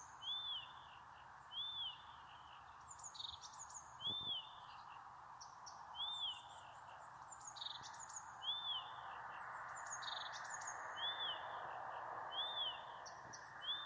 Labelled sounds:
Blyth's Reed Warbler (Acrocephalus dumetorum)
- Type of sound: song